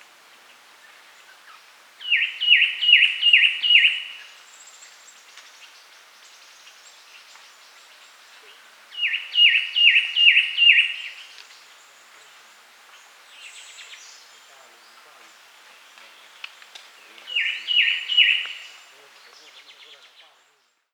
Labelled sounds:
Himalayan Cutia (Cutia nipalensis)
- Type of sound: song